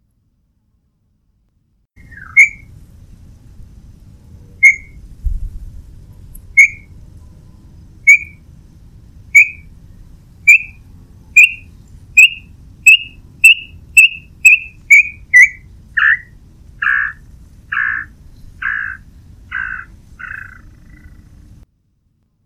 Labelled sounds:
Small-billed Tinamou (Crypturellus parvirostris)
- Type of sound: song